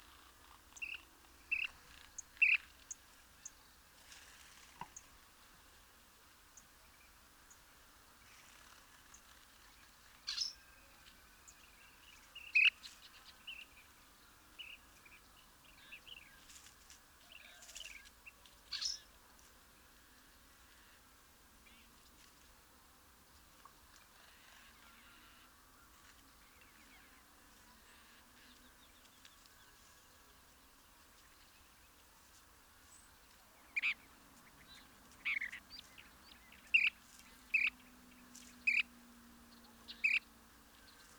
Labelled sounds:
Ash-throated Flycatcher (Myiarchus cinerascens)
- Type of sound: call
- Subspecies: cinerascens
- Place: Santa María Atzompa, Santa María Atzompa, Oaxaca, Mexico
- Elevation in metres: 1700
- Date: 2020-12-24 08:00